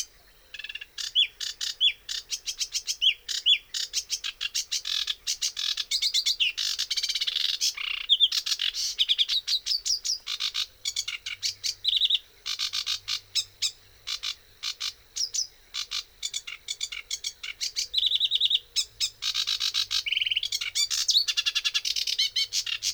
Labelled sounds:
Sedge Warbler (Acrocephalus schoenobaenus)
- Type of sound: song